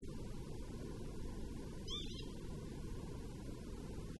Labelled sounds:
Northern Lapwing (Vanellus vanellus)
- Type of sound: nocturnal flight call
- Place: Bremerhaven, Bremen, Germany
- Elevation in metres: 10
- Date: 2021-10-10 04:00